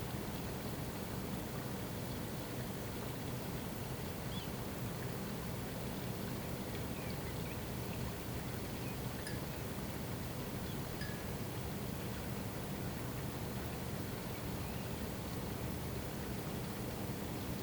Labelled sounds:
Little Ringed Plover (Charadrius dubius)
- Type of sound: call